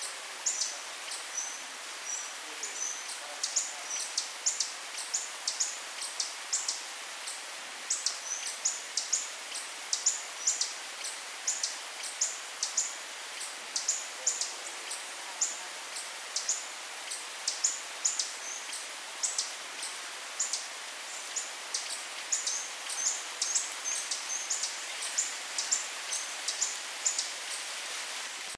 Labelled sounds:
Mexican Violetear (Colibri thalassinus)
- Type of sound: song